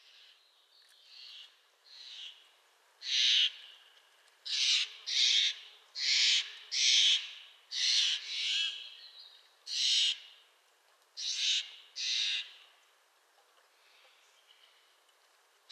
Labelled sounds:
Steller's Jay (Cyanocitta stelleri)
- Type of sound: call